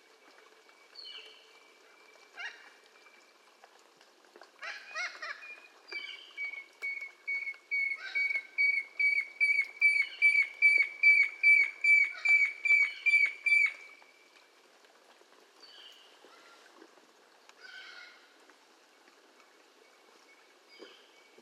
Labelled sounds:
Thick-billed Parrot (Rhynchopsitta pachyrhyncha)
- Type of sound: call